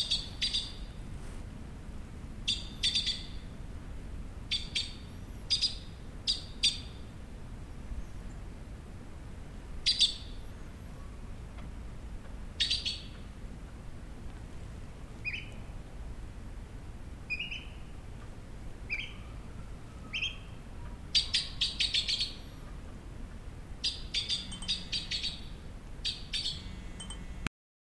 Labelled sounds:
Yellow-billed Blue Magpie (Urocissa flavirostris)
- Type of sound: call